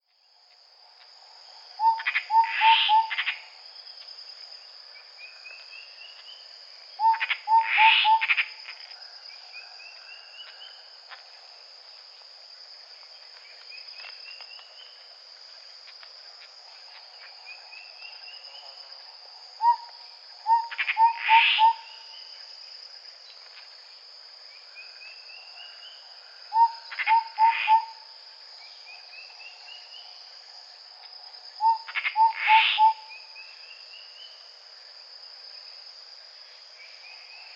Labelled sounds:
Fluffy-backed Tit-Babbler (Macronus ptilosus)
- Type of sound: call, song
- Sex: female, male
- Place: Besitang, Kabupaten Langkat, Sumatera Utara, Indonesia
- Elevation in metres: 70
- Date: 2017-04-27 17:19
- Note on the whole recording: Recording equipment: Marantz PMD-661 mkIII / Sennheiser ME 67 Recording modified with Audacity 2.2.0: - normalized (-0.50 dB) - high pass filter (500 Hz / rolloff 48 dB) - low pass filter (4500 Hz / rolloff 36 dB) - fade in /fade out